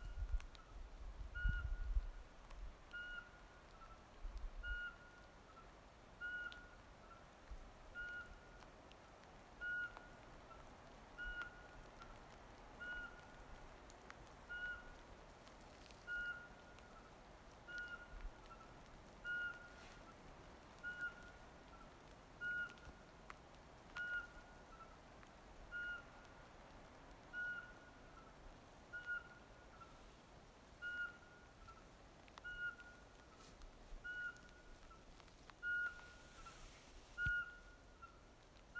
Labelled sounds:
Eurasian Pygmy Owl (Glaucidium passerinum)
- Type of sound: song